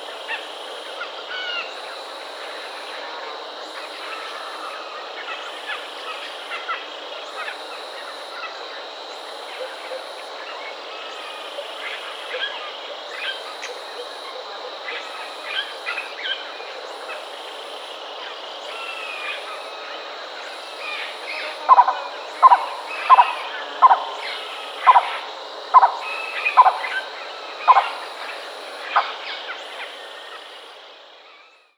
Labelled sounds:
Blue-bearded Bee-eater (Nyctyornis athertoni)
- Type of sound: call